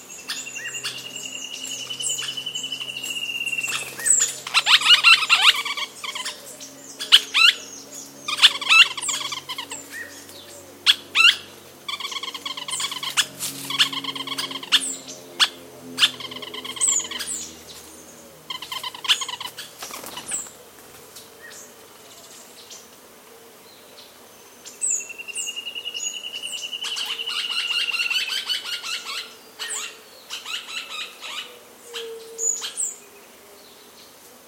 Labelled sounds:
White-eyed Foliage-gleaner (Automolus leucophthalmus)
- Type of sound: call, duet, song
- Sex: female, male
- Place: Campo Mourão, estado do Paraná., Brazil
- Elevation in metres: 500
- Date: 2019-09-29 14:30